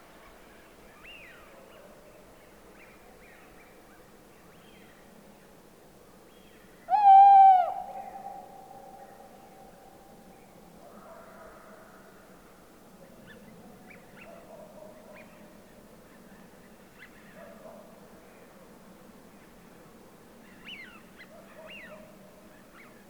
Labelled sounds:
Tawny Owl (Strix aluco)
- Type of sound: call